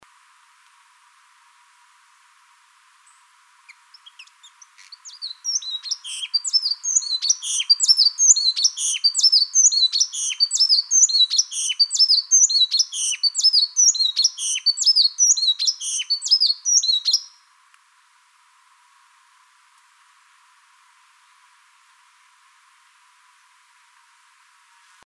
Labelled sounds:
Timberline Wren (Thryorchilus browni)
- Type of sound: song
- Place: Parque Nacional Los Quetzales, Copey District, Dota, San José, Costa Rica
- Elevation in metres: 3000
- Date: 2019-07-31 13:00